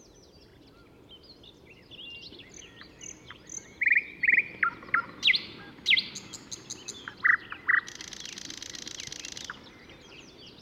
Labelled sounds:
Thrush Nightingale (Luscinia luscinia)
- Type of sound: song